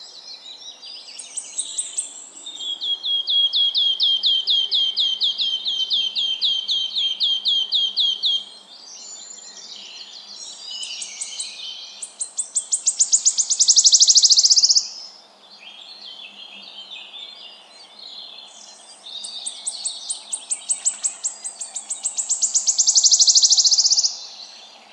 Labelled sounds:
Wood Warbler (Phylloscopus sibilatrix)
- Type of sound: song
- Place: Essen, Antwerpen, Vlaanderen, Belgium
- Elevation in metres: 40
- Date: 2020-05-07 00:00